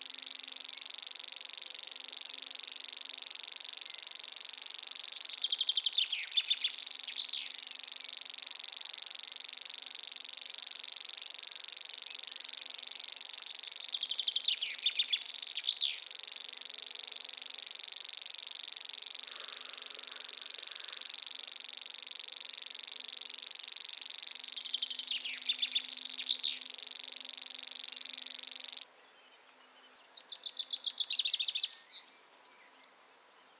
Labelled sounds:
Common Grasshopper Warbler (Locustella naevia)
- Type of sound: song